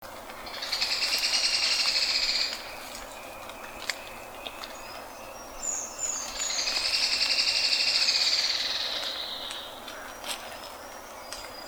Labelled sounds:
Buff-browed Foliage-gleaner (Syndactyla rufosuperciliata)
- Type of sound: song
- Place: Monte Alegre, Telêmaco Borba, Paraná, Brazil
- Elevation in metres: 850
- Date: 2013-07-16 07:00